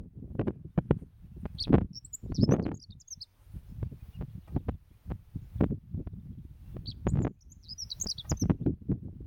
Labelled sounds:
Foxy Lark (Calendulauda alopex)
- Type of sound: song
- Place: Buffalo Springs National Reserve, Kenya
- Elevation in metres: 900
- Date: 2023-04-05 05:00